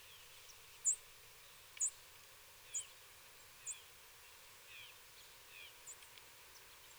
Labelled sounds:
Chipping Sparrow (Spizella passerina)
- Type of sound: flight call
- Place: Upper Moreland (near Bryn Athyn), Montgomery County, Pennsylvania, United States
- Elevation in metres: 60
- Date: 2023-10-17 07:32